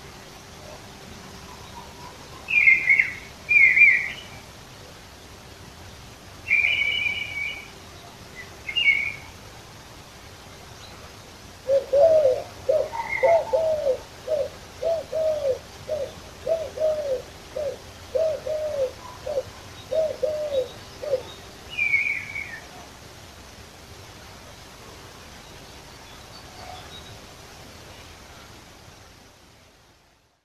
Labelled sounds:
Eurasian Collared Dove (Streptopelia decaocto)